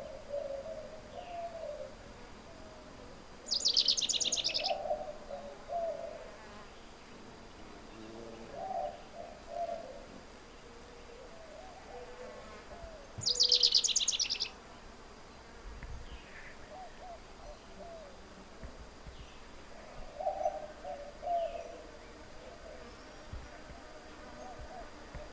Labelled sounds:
Rufous-crowned Sparrow (Aimophila ruficeps)
- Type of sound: song